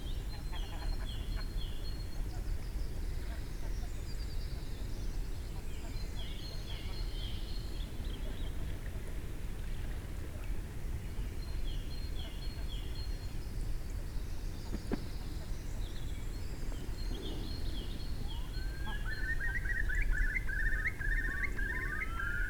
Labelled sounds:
Greylag Goose (Anser anser)
- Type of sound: call